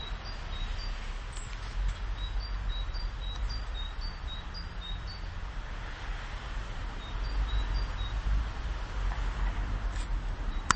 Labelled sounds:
Great Tit (Parus major)
- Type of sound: song
- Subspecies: major
- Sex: male
- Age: adult
- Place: Gmina Kęty (near Kęty), Powiat oświęcimski, Małopolskie, Poland
- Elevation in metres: 280
- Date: 2021-02-10 12:44
- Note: singing in winter